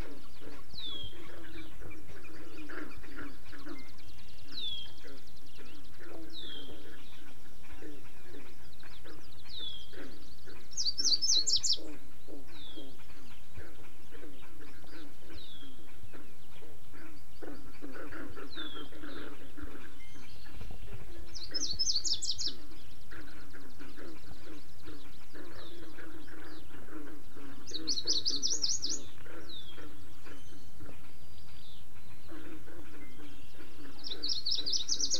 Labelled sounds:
American Yellow Warbler (Setophaga aestiva)
- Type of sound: call